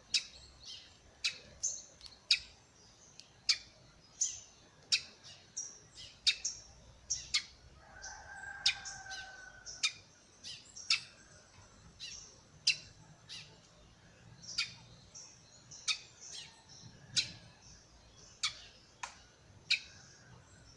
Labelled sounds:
Black-striped Sparrow (Arremonops conirostris)
- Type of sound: call